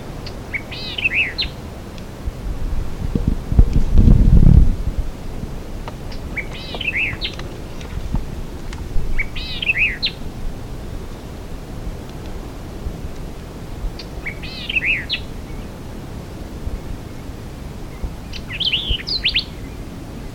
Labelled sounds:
White-eyed Vireo (Vireo griseus)
- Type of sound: song